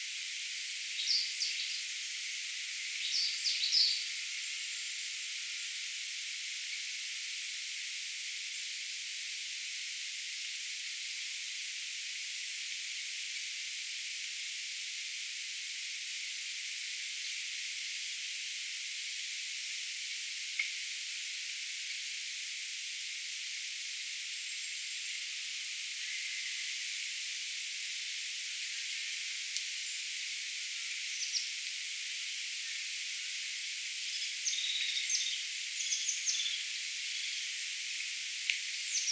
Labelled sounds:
European Crested Tit (Lophophanes cristatus)
- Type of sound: call
- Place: Augsburg, Bavarian Swabia, Bavaria, Germany
- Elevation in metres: 500
- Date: 2015-09-15 11:00